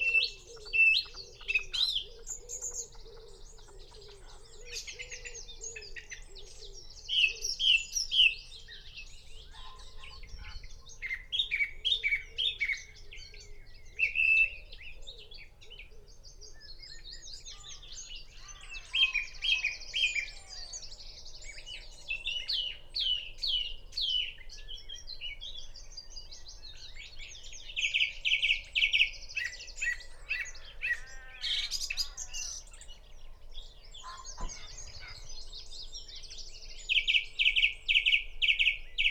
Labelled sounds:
Song Thrush (Turdus philomelos)
- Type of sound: song